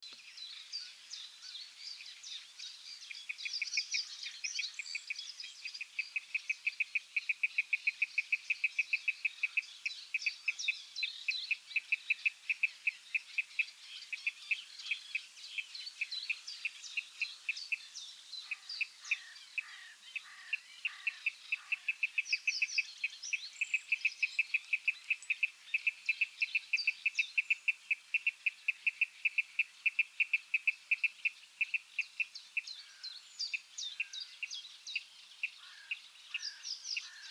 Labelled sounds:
Water Rail (Rallus aquaticus)
- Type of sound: song
- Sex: male
- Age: adult
- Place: Zellsee Südteich, Weilheim-Schongau (near Wessobrunn), Oberbayern, Bayern, Germany
- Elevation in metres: 600
- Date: 2015-06-11 06:59